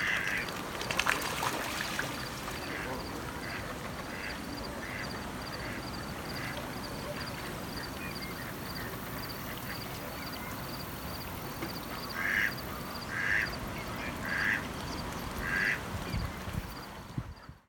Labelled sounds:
Mallard (Anas platyrhynchos)